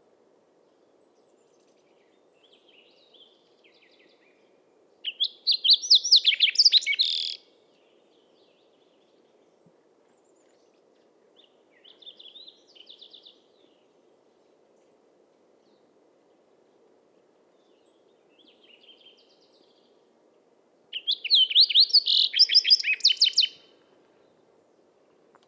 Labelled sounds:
Thick-billed Fox Sparrow (Passerella megarhyncha)
- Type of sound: song